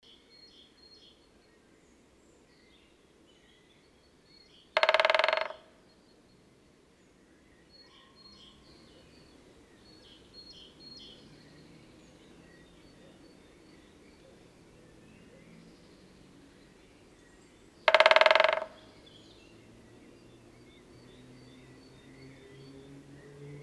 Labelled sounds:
Great Spotted Woodpecker (Dendrocopos major)
- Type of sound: drumming
- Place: Poland Warszawa (near Warsaw), Warszawa, Masovian Voivodeship, Poland
- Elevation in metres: 80
- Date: 2013-04-23 19:50